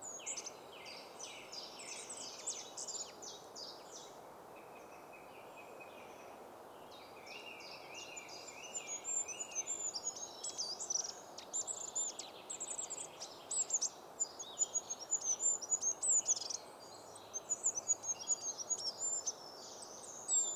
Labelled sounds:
Goldcrest (Regulus regulus)
- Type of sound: song